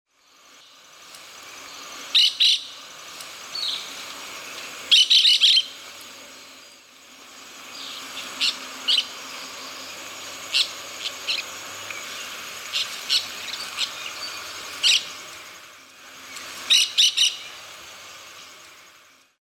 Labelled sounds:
Grey-cheeked Parakeet (Brotogeris pyrrhoptera)
- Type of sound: call, calls
- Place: Guayas: Laguna El Canclón, Ecuador
- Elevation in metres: 10